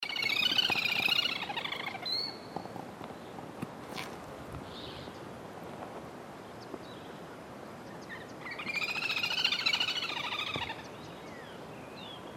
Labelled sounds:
Little Grebe (Tachybaptus ruficollis)
- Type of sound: call
- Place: Port Alfred, Western District, Eastern Cape, South Africa
- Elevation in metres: 20
- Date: 2017-06-24 12:00
- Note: Two birds seen swimming up river while calling in winter